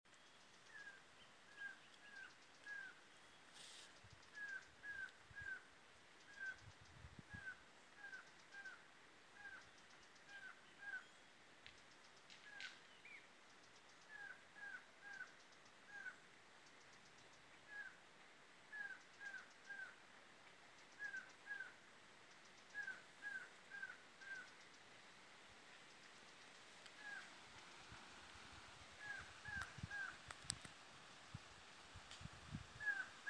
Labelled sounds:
Black-crowned Antshrike (Thamnophilus atrinucha)
- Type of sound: song
- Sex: male
- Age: adult
- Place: 9.5km NW Pedro Vicente Maldonado, Pichincha, Ecuador
- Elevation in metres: 280
- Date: 2020-10-13 11:43